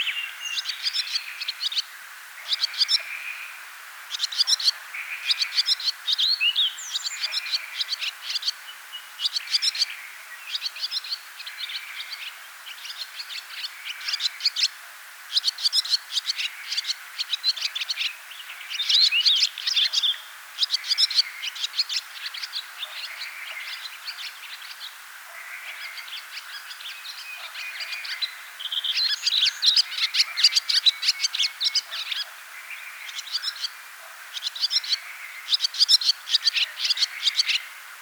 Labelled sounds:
Barn Swallow (Hirundo rustica)
- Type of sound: song